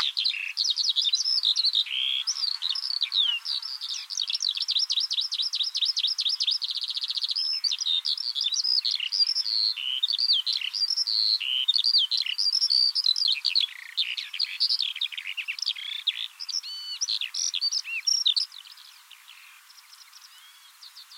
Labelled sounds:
Eurasian Skylark (Alauda arvensis)
- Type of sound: song